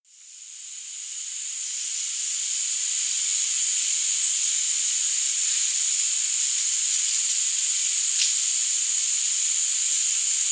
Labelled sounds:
Siberian Thrush (Geokichla sibirica)
- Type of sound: call
- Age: adult
- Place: Dairy Farm Nature Park, Singapore
- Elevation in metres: 50
- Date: 2020-11-25 10:30